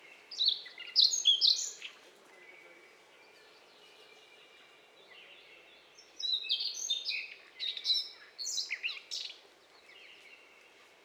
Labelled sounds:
Siberian Rubythroat (Calliope calliope)
- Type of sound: song
- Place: Road to Teplie Ozera, Irkutsk Oblast, Russian Federation
- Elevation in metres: 480
- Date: 2019-06-20 05:00